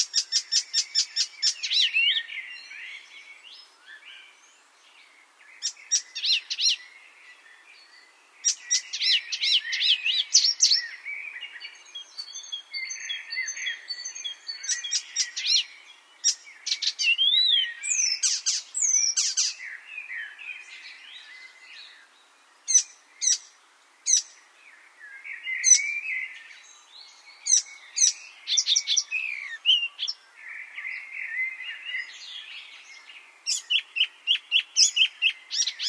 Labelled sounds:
Icterine Warbler (Hippolais icterina)
- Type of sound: song